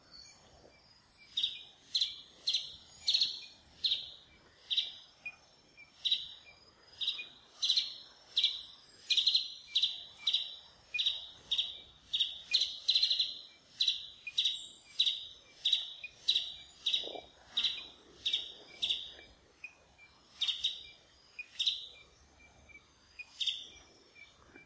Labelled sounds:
Streaked Spiderhunter (Arachnothera magna)
- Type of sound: call
- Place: Namsang Road, Joypur Reserve Forest, Dehing Patkai Wildlife Sanctuary, Assam, India
- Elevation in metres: 150
- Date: 2015-11-21 08:00